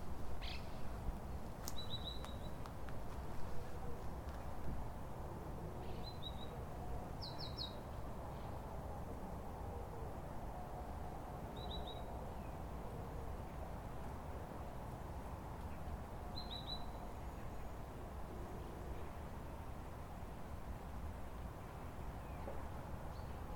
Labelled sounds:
Great Tit (Parus major)
- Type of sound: call